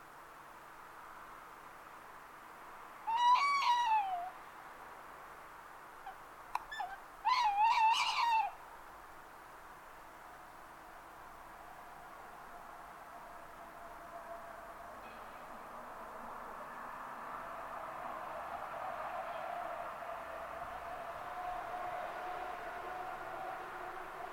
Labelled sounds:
Tawny Owl (Strix aluco)
- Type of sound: subsong